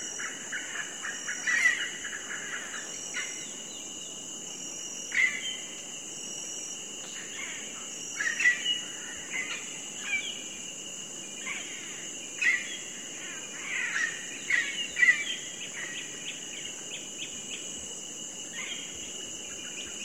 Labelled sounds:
Splendid Starling (Lamprotornis splendidus)
- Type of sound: call, song
- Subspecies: chrysonotis
- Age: adult
- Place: Parc National du Banco, Ivory Coast
- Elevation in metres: 30
- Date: 2019-12-17 12:00
- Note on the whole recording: Birds perched in the canopy